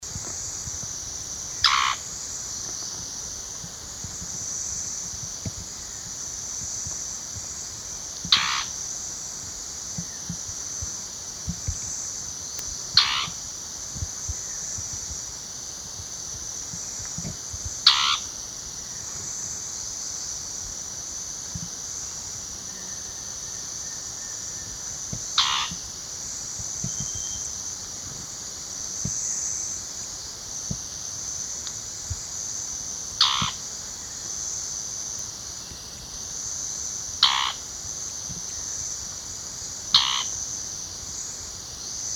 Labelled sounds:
Buff-throated Foliage-gleaner (Automolus ochrolaemus)
- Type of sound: call
- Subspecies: turdinus
- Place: Orellana: 'Maxus' road km 37 (27 km SSE Pompeya), Ecuador
- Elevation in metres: 250
- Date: 1994-11-16 07:40